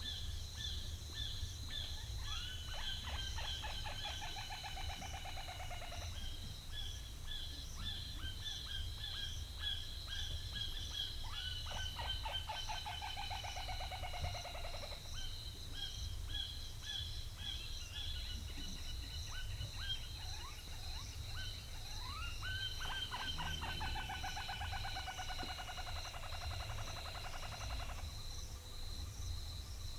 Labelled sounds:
Three-banded Courser (Rhinoptilus cinctus)